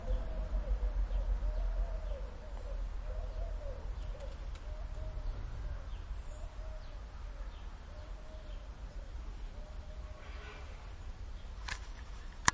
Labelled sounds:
Eurasian Collared Dove (Streptopelia decaocto)
- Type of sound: call, song
- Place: Gmina Kęty (near Kęty), Powiat oświęcimski, Małopolskie, Poland
- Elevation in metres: 280
- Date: 2021-02-23 15:09